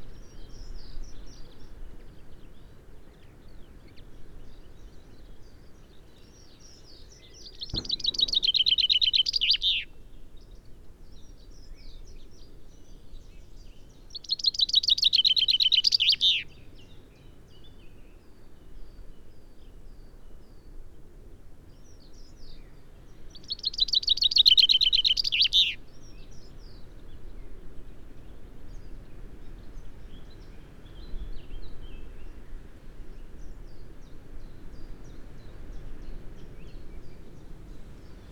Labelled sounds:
Common Chaffinch (Fringilla coelebs)
- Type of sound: song